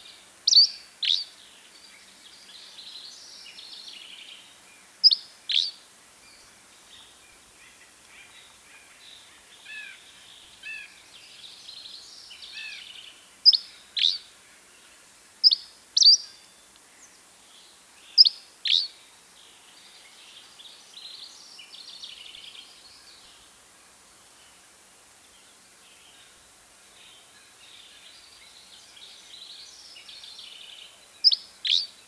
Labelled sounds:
American Dusky Flycatcher (Empidonax oberholseri)
- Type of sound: song